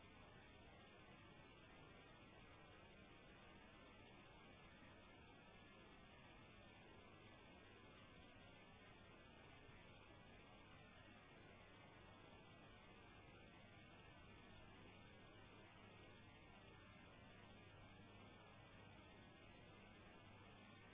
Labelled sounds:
Blakiston's Fish Owl (Bubo blakistoni)
- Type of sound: duet